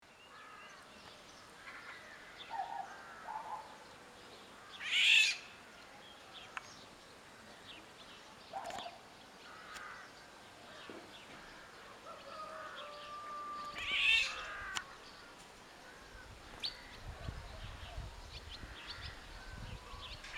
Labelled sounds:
Eurasian Golden Oriole (Oriolus oriolus)
- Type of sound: call
- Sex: male
- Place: Toky, Pidvolochys'kyi district, Ternopil's'ka oblast, Ukraine
- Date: 2018-06-13 11:01